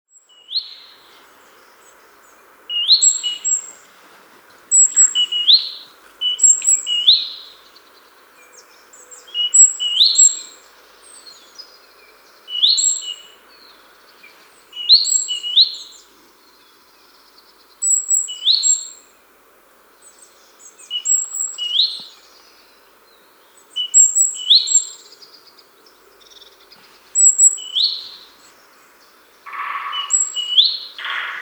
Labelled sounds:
Great Tit (Parus major)
- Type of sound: call
- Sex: male
- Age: adult
- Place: Stange, Hedmark, Norway
- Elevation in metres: 150
- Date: 2020-02-15 09:03